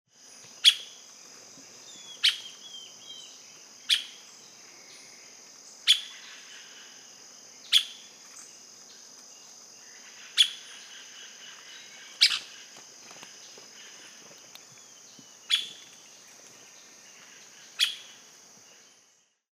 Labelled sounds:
White-spotted Woodpecker (Veniliornis spilogaster)
- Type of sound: call
- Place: Fazenda montes claros, Sao Jose dos Campos, state of Sao Paulo, Brazil
- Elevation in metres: 700
- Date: 2013-05-05 10:00